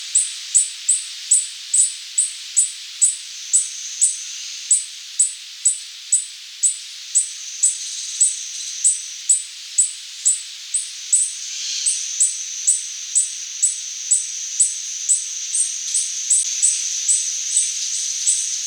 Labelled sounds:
Tawny-bellied Hermit (Phaethornis syrmatophorus)
- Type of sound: song
- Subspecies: syrmatophorus
- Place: Tandayapa Bird Lodge, Pichincha, Ecuador
- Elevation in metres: 2000
- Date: 2002-11-24 00:00